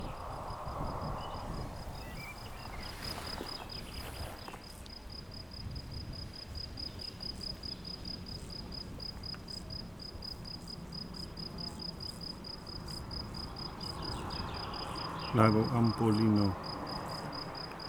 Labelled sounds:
Field Cricket (Gryllus campestris)
- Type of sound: calling song
- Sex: male
- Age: adult
- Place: (Basilicata) Lago Ampolina, Italy
- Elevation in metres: 1315
- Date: 2010-06-18 12:55